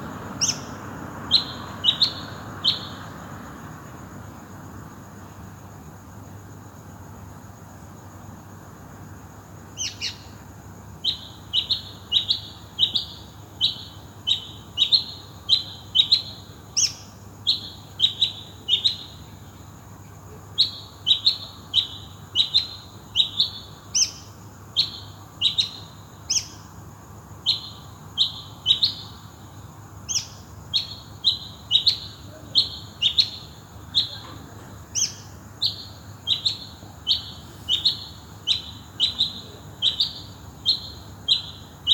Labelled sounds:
White-throated Honeyeater (Melithreptus albogularis)
- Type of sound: dawn song